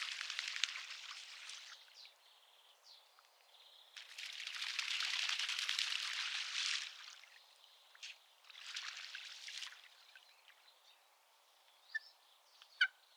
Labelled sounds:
Eurasian Coot (Fulica atra)